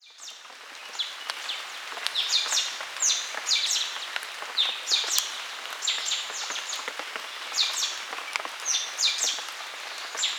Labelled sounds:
Mountain Bulbul (Ixos mcclellandii)
- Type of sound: call
- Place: Phu Chi Duan, Wiang Kaen District, Chiang Rai, Thailand
- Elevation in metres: 1400
- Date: 2023-09-17 13:06